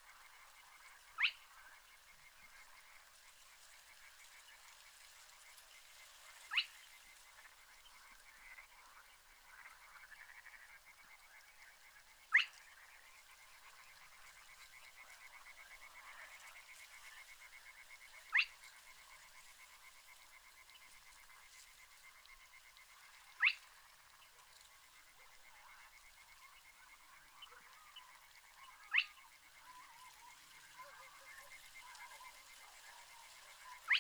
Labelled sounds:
Spotted Crake (Porzana porzana)
- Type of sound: song